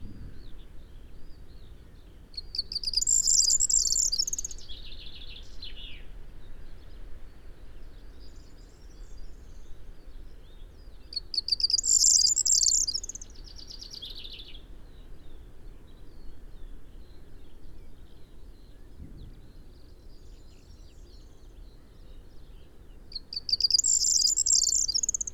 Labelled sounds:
Corn Bunting (Emberiza calandra)
- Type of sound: song